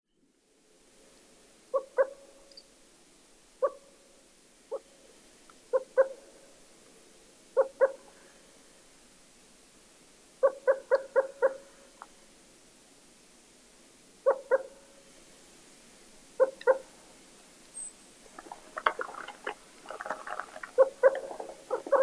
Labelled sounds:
Black Grouse (Lyrurus tetrix)
- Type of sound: call
- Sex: male
- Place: Hosbjor, Ringsaker, County of Hedmark, Norway
- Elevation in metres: 520
- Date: 2013-03-27 07:30
- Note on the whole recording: Feeding in top of trees - rivalry between black grouses after their mating play